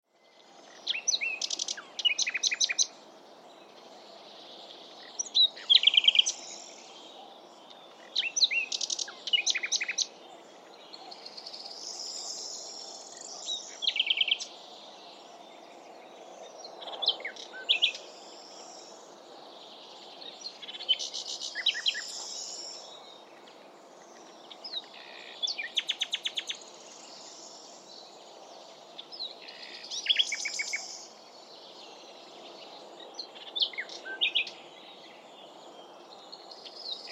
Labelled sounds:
Common Nightingale (Luscinia megarhynchos)
- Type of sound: song
- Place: A Portela, Mandín, Verín Galicia, Spain
- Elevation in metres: 440
- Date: 2022-05-14 09:00
- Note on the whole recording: Storm